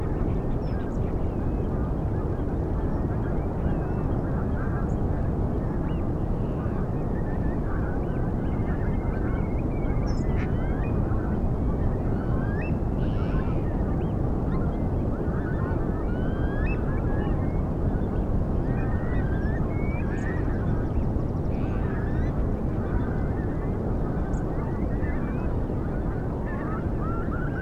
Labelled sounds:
Pink-footed Goose (Anser brachyrhynchus)
- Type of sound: call, flight call
- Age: adult
- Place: Budle Bay, Northumberland, England, United Kingdom
- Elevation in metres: 0
- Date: 2019-11-06 07:25
- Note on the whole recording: Pink-footed geese call soundscape ... not filtered ... SASS ... background noise ... roaring sea ... birds leaving roost ... taken from extended recording